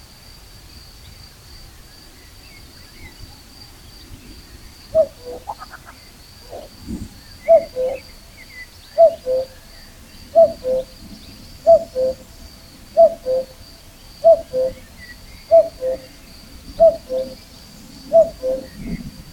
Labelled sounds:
Common Cuckoo (Cuculus canorus)
- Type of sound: song